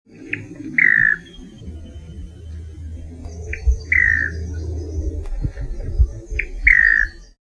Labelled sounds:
Slaty-headed Tody-Flycatcher (Poecilotriccus sylvia)
- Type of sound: song
- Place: Santa Rosa National Park, Costa Rica
- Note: initial ID here was in error (stub-tailed spadebill.) introductory note well separated